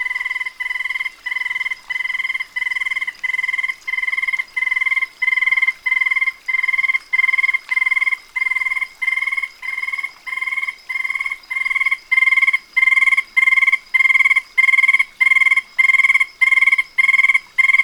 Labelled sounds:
Tatama Tapaculo (Scytalopus alvarezlopezi)
- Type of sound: song